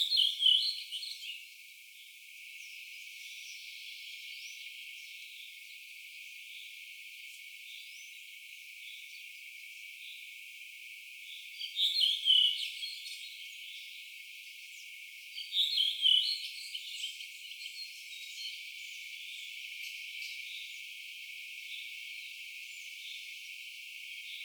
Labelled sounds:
Redwing (Turdus iliacus)
- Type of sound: song